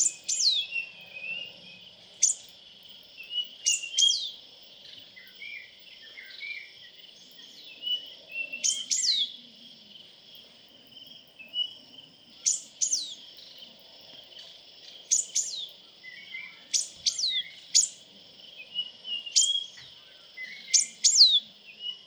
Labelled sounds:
Kurrichane Thrush (Turdus libonyana)
- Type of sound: call